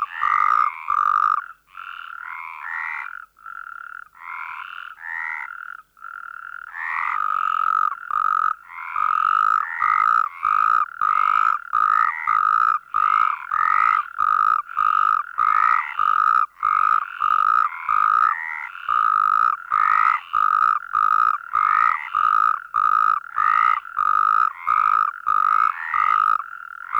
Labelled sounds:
Natterjack Toad (Epidalea calamita)
- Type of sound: advertisement call